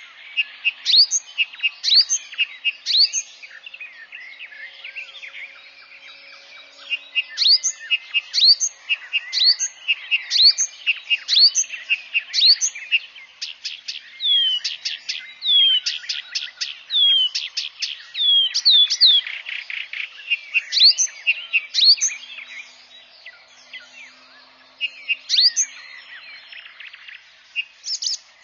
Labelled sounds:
Blyth's Reed Warbler (Acrocephalus dumetorum)